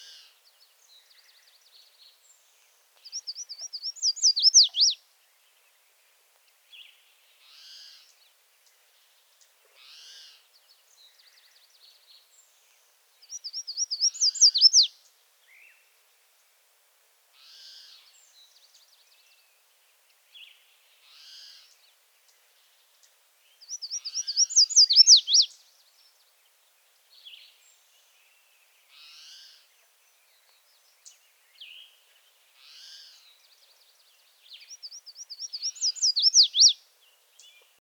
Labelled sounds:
Red-faced Warbler (Cardellina rubrifrons)
- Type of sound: song